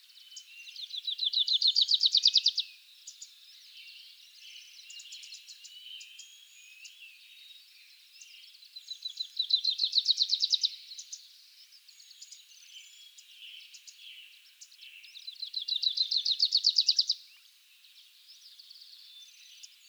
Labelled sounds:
Grace's Warbler (Setophaga graciae)